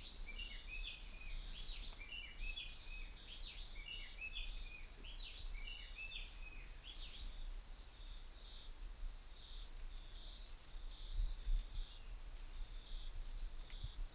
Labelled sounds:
Lesser Violetear (Colibri cyanotus)